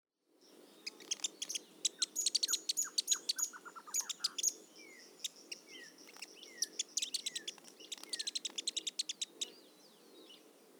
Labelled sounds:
White-crested Tyrannulet (Serpophaga subcristata)
- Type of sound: song
- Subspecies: straminea
- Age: adult
- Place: Poções, State of Bahia, Brazil
- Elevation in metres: 850
- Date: 2023-01-07 11:00